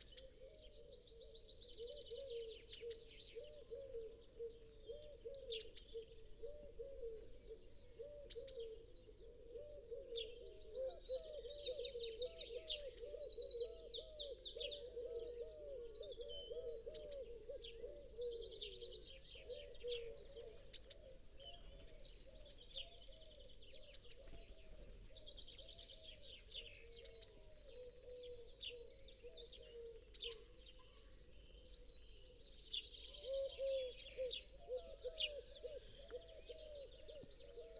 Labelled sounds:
Eurasian Blue Tit (Cyanistes caeruleus)
- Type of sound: call